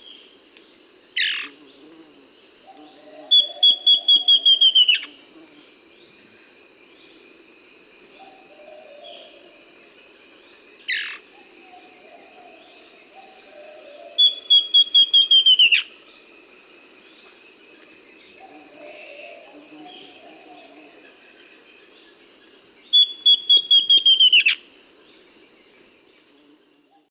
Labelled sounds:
Southern Chestnut-tailed Antbird (Sciaphylax hemimelaena)